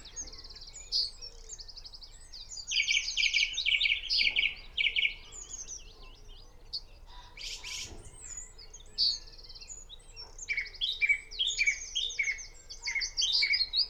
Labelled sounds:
Song Thrush (Turdus philomelos)
- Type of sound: song